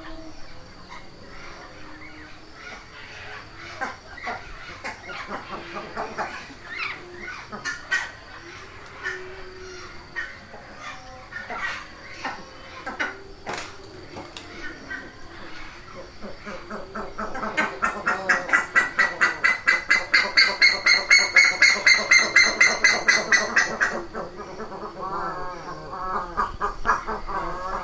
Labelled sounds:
Buff-necked Ibis (Theristicus caudatus)
- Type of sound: dawn song